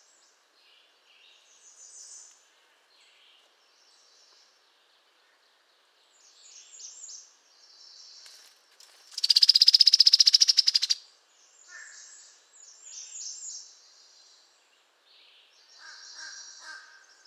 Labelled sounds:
Brown-headed Cowbird (Molothrus ater)